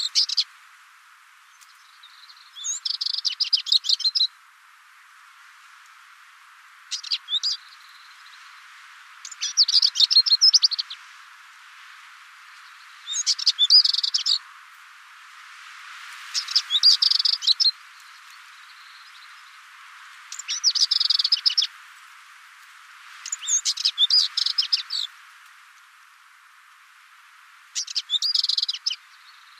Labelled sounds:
Marmora's Warbler (Curruca sarda)
- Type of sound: song